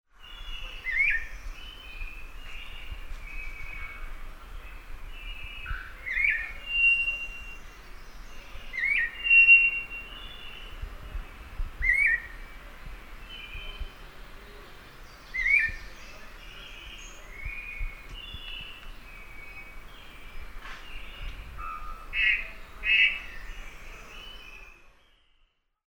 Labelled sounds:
White-throated Thrush (Turdus assimilis)
- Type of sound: call
- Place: Reserva Curi-Cancha, Monteverde, Puntarenas, Costa Rica
- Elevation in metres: 1500
- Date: 2019-07-23 09:50